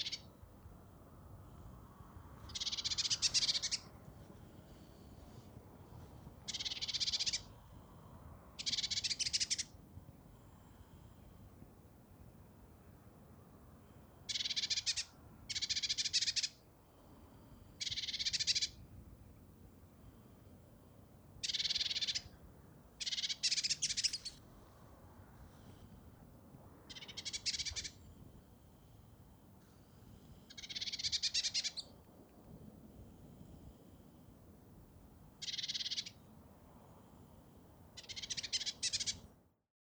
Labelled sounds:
Great Tit (Parus major)